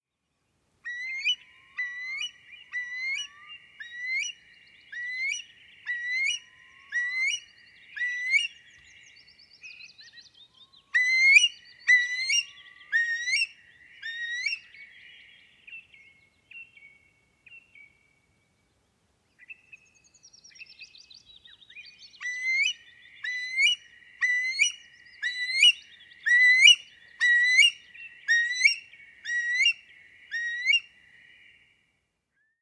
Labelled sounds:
Eurasian Curlew (Numenius arquata)
- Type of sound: call
- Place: Gransjön, Vilhelmina Municipality, Västerbotten County, Sweden
- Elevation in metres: 550
- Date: 2022-06-08 20:00